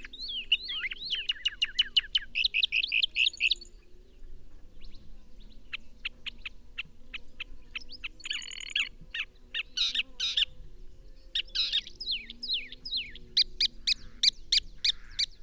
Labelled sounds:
Northern Mockingbird (Mimus polyglottos)
- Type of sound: song